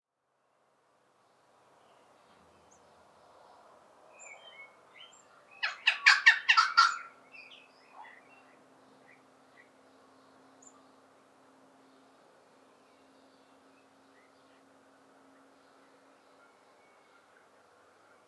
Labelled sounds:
Red Wattlebird (Anthochaera carunculata)
- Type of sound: dawn song
- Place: Littlehampton, District Council of Mount Barker, South Australia, Australia
- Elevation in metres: 360
- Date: 2020-08-02 06:16
- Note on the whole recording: Bird calling in front yard. Typical winter morning chorus. Amplification Peak -3.0dB, High Pass Filter 12dB 300Hz, Noise Reduction 12dB 300Hz